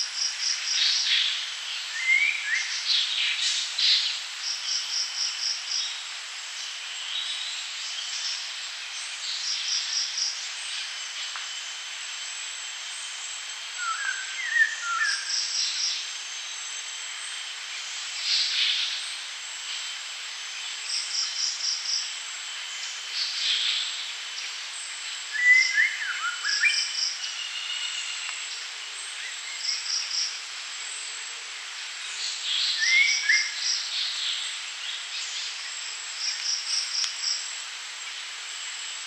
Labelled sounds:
Greater Racket-tailed Drongo (Dicrurus paradiseus)
- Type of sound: call